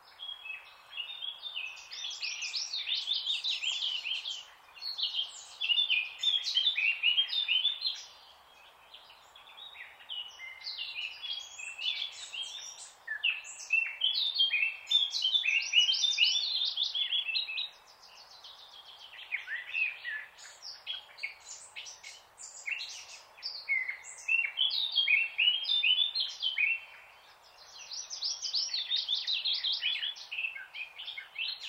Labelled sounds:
Eurasian Blackcap (Sylvia atricapilla)
- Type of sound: song